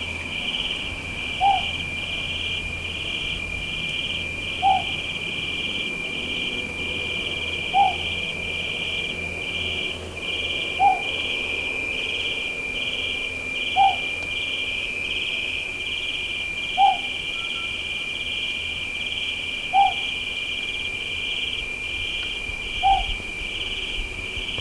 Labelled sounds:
Long-whiskered Owlet (Xenoglaux loweryi)
- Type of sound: song